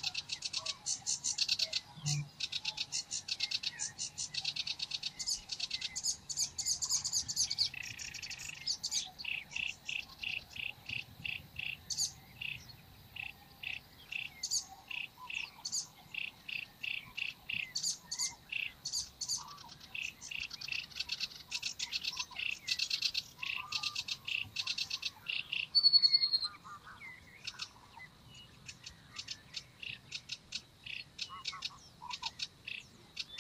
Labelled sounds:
Sedge Warbler (Acrocephalus schoenobaenus)
- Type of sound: song